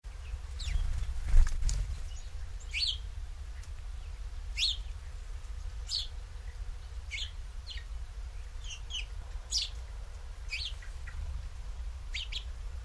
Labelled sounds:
House Sparrow (Passer domesticus)
- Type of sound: song
- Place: Parque Periurbano Los Villares, Córdoba, Andalucía, Spain
- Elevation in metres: 500
- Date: 2018-01-01